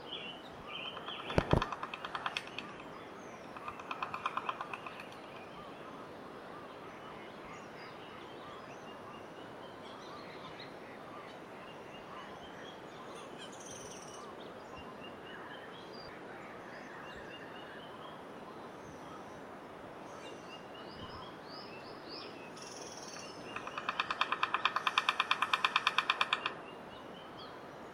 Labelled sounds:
Speckled Piculet (Picumnus innominatus)
- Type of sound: drumming
- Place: Between Udayak Pass & Hayuliang, Lohit Valley, Arunachal Pradesh, India
- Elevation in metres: 650
- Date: 2015-05-02 10:00